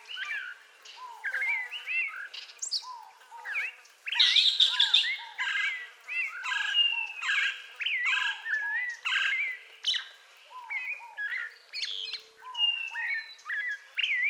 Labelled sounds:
Rufous-backed Thrush (Turdus rufopalliatus)